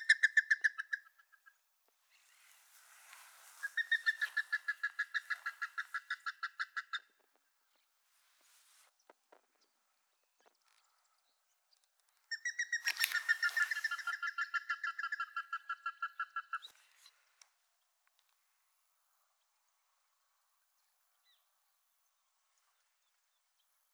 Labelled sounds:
Plumbeous Ibis (Theristicus caerulescens)